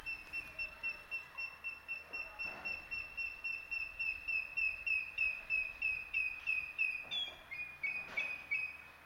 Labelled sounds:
African Grey Hornbill (Lophoceros nasutus)
- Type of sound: call
- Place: Lake Naivasha Country Club, Naivasha, Kenya
- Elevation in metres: 1900
- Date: 2018-02-25 11:00